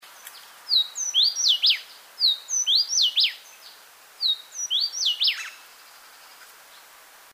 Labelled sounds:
Happy Wren (Pheugopedius felix)
- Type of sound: song
- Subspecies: felix
- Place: Zipolite, Oaxaca, Mexico
- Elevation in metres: 40
- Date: 2015-03-25 16:21